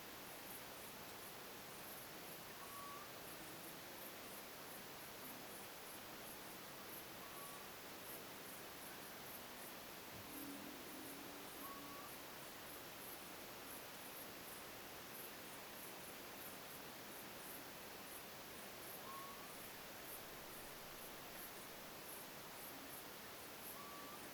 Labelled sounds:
Little Owl (Athene noctua)
- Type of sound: call